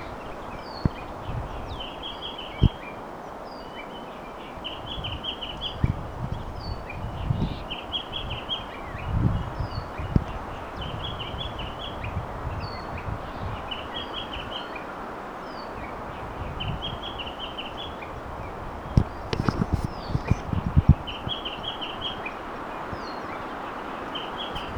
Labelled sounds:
Chestnut-vented Warbler (Curruca subcoerulea)
- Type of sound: call
- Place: The Willows, Bloemfontein, Municipality, Free State, South Africa
- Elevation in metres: 1300
- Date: 2023-11-19 10:30